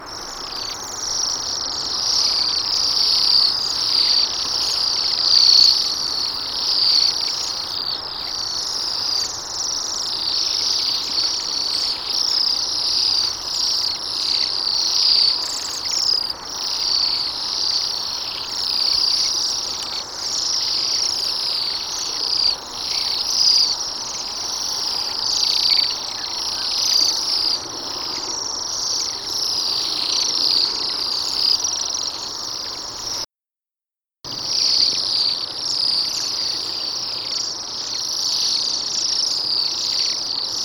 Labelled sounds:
Bohemian Waxwing (Bombycilla garrulus)
- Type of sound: call, song
- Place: Lakewood Township (near Duluth), St. Louis County, Minnesota, United States
- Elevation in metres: 220
- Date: 2022-02-20 09:30